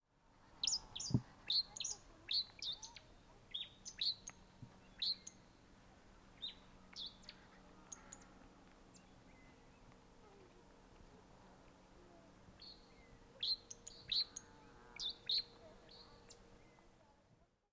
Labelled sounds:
Singing Cisticola (Cisticola cantans)
- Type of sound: song
- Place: Mountain View Hotel, Lalibela, North Wello, Amhara, Ethiopia
- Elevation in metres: 2400
- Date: 2019-04-08 17:30
- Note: Song given by one of two birds from bushy slope